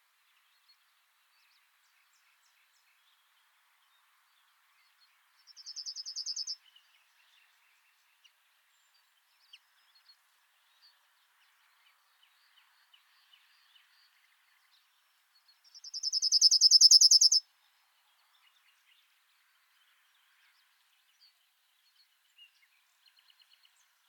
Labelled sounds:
Yellowhammer (Emberiza citrinella)
- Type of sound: song